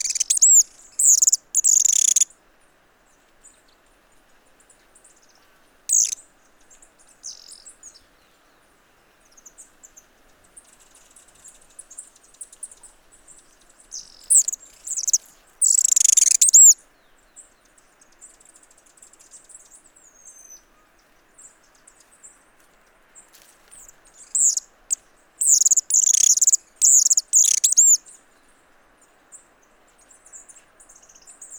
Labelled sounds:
Unstreaked Tit-Tyrant (Uromyias agraphia)
- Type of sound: call